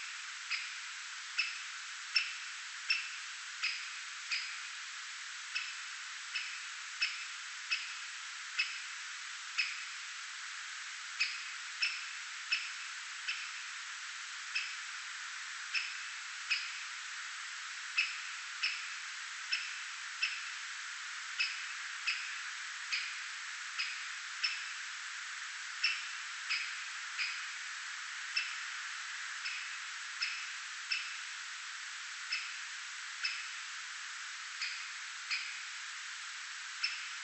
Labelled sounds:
Great Spotted Woodpecker (Dendrocopos major)
- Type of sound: call